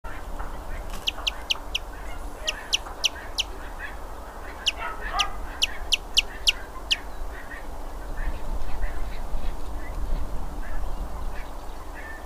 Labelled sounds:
Black-winged Kite (Elanus caeruleus)
- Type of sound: call, flight call
- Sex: female, male
- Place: espartinas, sevilla, andalucía, Spain
- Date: 2017-01-07